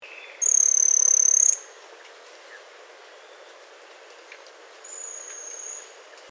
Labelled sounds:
Golden-crowned Spadebill (Platyrinchus coronatus)
- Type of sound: song
- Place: Cristalino Jungle Lodge, MT, Brazil
- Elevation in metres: 250
- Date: 2009-09-18 08:00